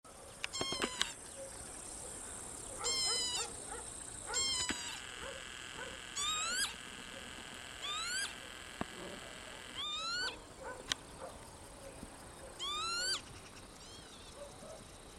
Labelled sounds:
Northern Lapwing (Vanellus vanellus)
- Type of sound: flight call
- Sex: male
- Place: Toky, Pidvolochys'kyi district, Ternopil's'ka oblast, Ukraine
- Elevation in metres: 300
- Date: 2013-07-03
- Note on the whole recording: flight in the sunshine